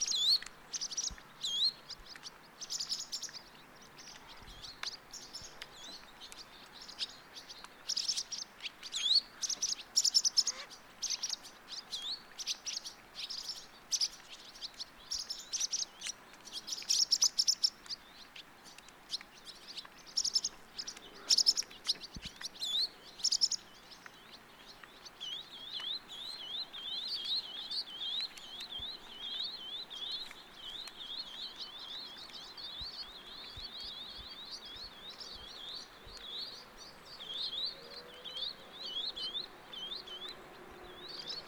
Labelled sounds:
Barn Swallow (Hirundo rustica)
- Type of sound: call